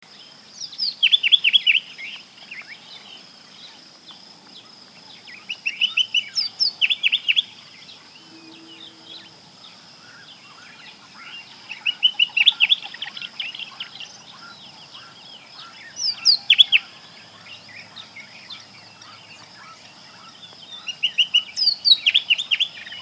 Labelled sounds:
Chestnut-vented Warbler (Curruca subcoerulea)
- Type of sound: song
- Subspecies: orpheana
- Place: Benfontijn Gamereserve, Lejweleputswa, Free State, South Africa
- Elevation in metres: 1200
- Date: 2013-01-18